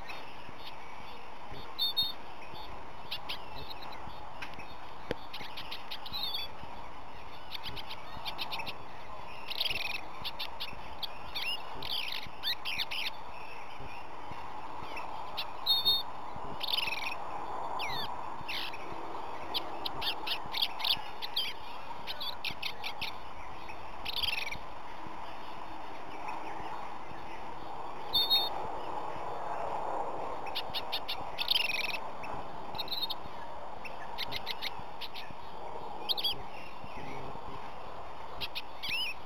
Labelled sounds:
Lesser Goldfinch (Spinus psaltria)